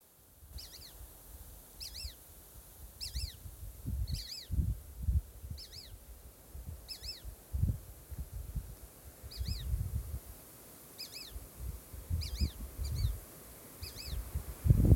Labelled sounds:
Shikra (Accipiter badius)
- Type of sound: call, song
- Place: Proddatur, YSR District, Andhra Pradesh, India
- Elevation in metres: 160
- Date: 2019-06-01 06:00